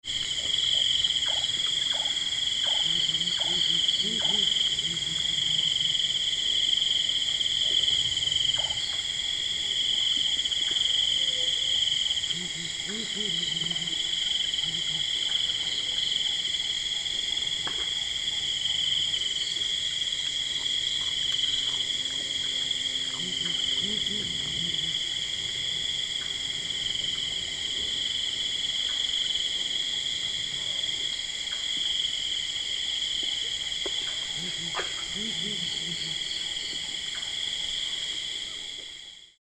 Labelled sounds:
Brown Fish Owl (Ketupa zeylonensis)
- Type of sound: song
- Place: Prey Veng, Preah Vihear, Cambodia
- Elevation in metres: 90
- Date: 2012-12-26 00:39